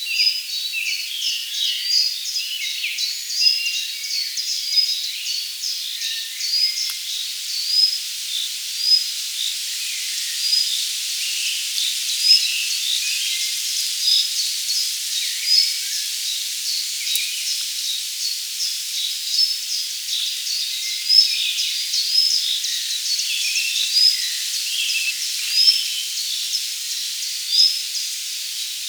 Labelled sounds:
Collared Flycatcher (Ficedula albicollis)
- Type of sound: alarm call